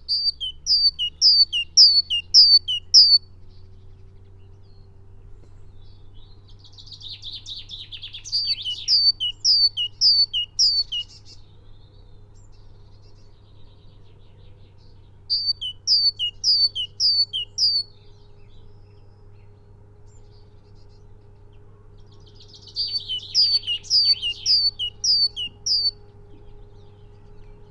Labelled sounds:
Great Tit (Parus major)
- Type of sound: song